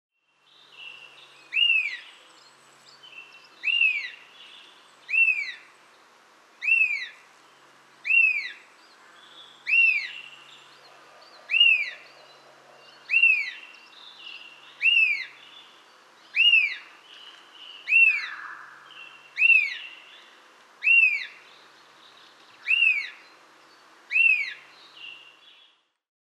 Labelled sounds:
Chilean Elaenia (Elaenia chilensis)
- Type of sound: call
- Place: PN Puyehue-Aguas Calientes, X Región, Chile
- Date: 2018-12-03 09:00